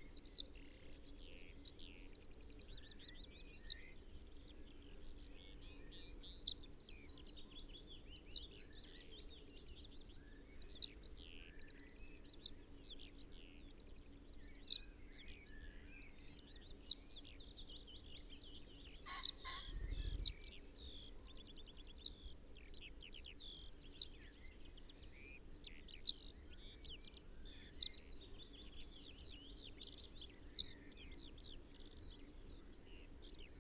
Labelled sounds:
Western Yellow Wagtail (Motacilla flava)